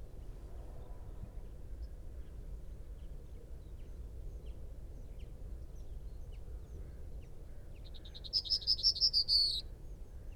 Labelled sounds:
Yellowhammer (Emberiza citrinella)
- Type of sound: song